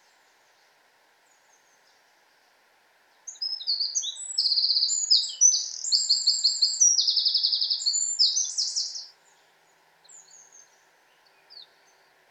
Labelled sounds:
Eurasian Wren (Troglodytes troglodytes)
- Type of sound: song